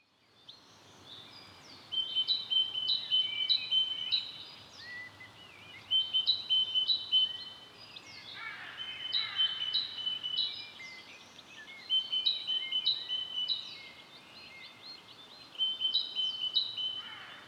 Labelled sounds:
Great Tit (Parus major)
- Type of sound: song
- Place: Sierra de Cazorla Comarca (near Cazorla), Jaén, Andalucía, Spain
- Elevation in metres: 1400
- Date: 2018-04-17 08:30